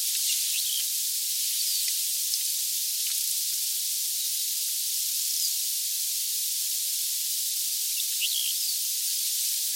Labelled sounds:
Rudd's Lark (Heteromirafra ruddi)
- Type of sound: call
- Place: Lukhanji Local Municipality, Stormberg District, Eastern Cape, South Africa
- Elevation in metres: 900
- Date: 2018-12-06 08:30